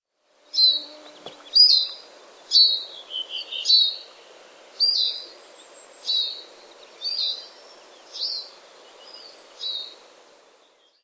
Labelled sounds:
Eurasian Siskin (Spinus spinus)
- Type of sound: flight call
- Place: Pehtsalo, Laitila, Southwest Finland, Finland
- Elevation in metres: 30
- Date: 2009-06-30 06:30